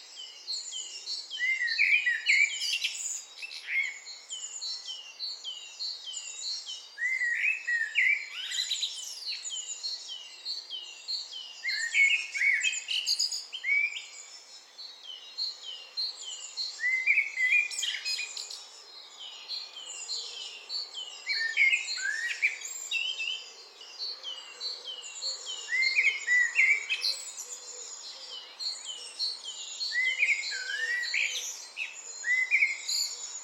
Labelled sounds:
Common Blackbird (Turdus merula)
- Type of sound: song